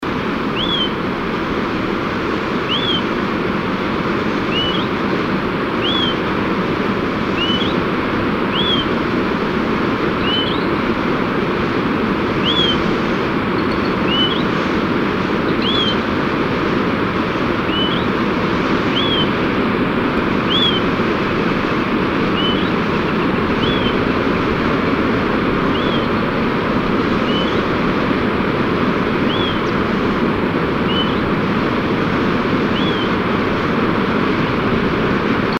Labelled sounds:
Smoke-colored Pewee (Contopus fumigatus)
- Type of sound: dawn song
- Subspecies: ardosiacus
- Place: Sucumbíos: Quebrada Las Ollas, Ecuador
- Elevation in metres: 2150
- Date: 1991-09-18 05:50